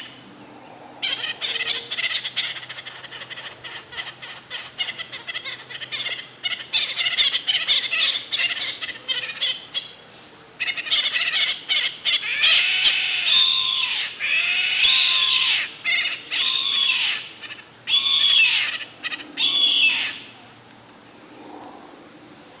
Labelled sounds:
Yellow-headed Caracara (Milvago chimachima)
- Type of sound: call
- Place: Obra la Toma, Tachira 1100 -, Venezuela
- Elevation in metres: 1250
- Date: 2000-08-03 09:00